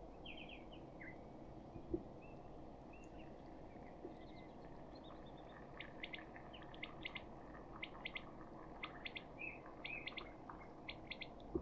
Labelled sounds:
Common Quail (Coturnix coturnix)
- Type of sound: song